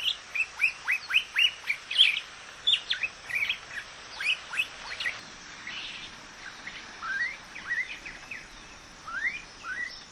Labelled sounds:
Black-capped Donacobius (Donacobius atricapilla)
- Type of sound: song